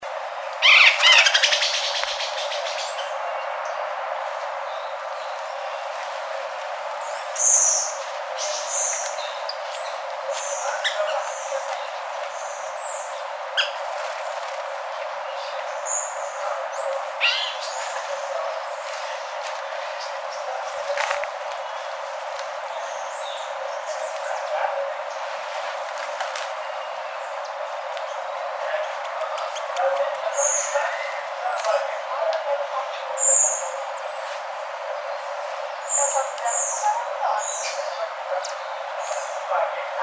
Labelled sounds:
Olive-green Tanager (Orthogonys chloricterus)
- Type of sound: call, song
- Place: Hotel do Ype, Itatiaia NP, Rio de Janeiro state, Brazil
- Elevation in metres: 1100
- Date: 2013-01-20 11:00